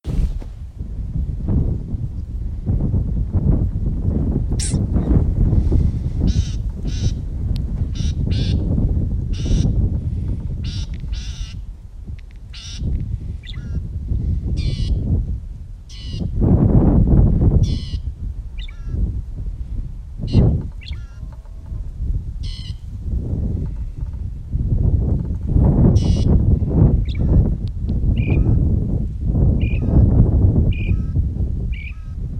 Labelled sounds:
Loggerhead Shrike (Lanius ludovicianus)
- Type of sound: call, song
- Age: adult
- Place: CR 350, Merkel, Taylor County, Texas, United States
- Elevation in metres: 600
- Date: 2020-02-08 16:30
- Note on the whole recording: Amplified. Perched in a small tree spontaneously calling and singing